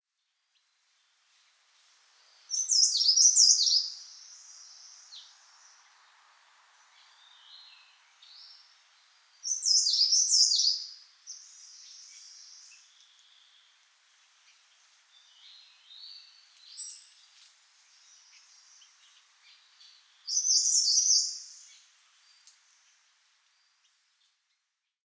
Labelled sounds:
Davison's Leaf Warbler (Phylloscopus intensior)
- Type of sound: song
- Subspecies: muleyitensis
- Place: KM 34.5 Trail, Doi Inthanon National Park, Thailand
- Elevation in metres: 1600
- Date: 2021-12-28 11:00